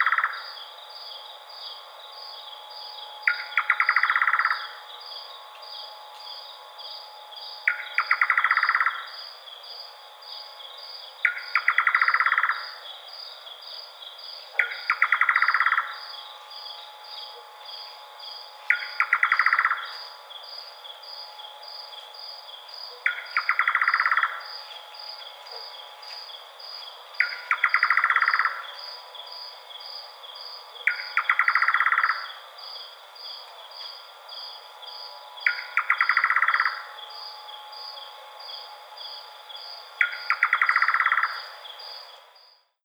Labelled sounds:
Madagascar Nightjar (Caprimulgus madagascariensis)
- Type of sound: song